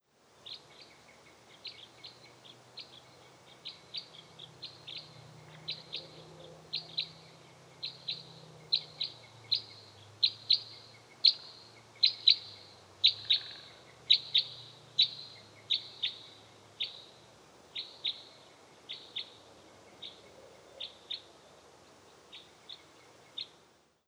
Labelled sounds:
Red Crossbill (Loxia curvirostra)
- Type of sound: flight call
- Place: Överrödå, Umeå, Västerbottens län, Sweden
- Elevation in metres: 280
- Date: 2022-01-24 10:00